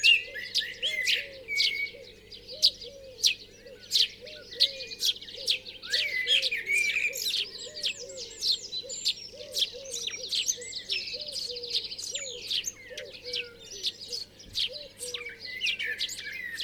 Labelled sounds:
Common Blackbird (Turdus merula)
- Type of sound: song